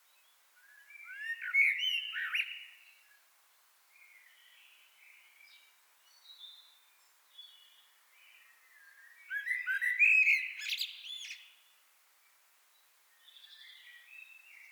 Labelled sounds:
Common Blackbird (Turdus merula)
- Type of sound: dawn song